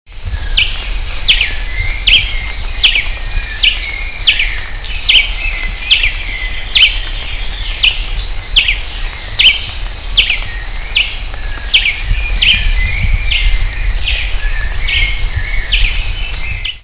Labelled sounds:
Ruby-crowned Tanager (Tachyphonus coronatus)
- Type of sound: song
- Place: Intervales State Park, Guapiara, São Paulo State, Brazil
- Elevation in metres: 800